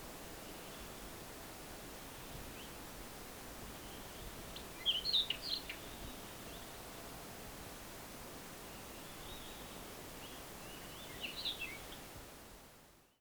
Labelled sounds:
White-crowned Wheatear (Oenanthe leucopyga)
- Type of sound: song